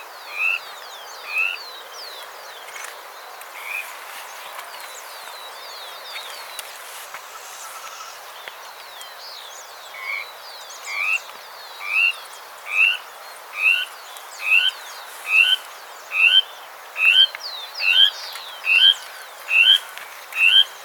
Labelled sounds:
Dusky Tapaculo (Scytalopus fuscus)
- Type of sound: call